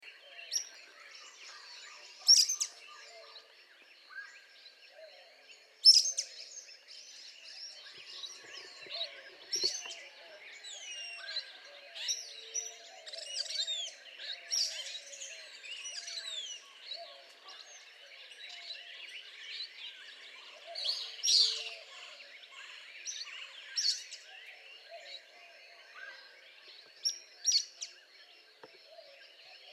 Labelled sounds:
Sulphur-bellied Flycatcher (Myiodynastes luteiventris)
- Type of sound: call
- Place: Arroyo La Aduana, Álamos, Sonora, Mexico
- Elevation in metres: 500
- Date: 2019-07-23 05:35
- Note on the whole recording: from an exposed perch on a dead tree, 10 m up, in an open streambed; fragment of interaction calls as another bird arrived and switched perches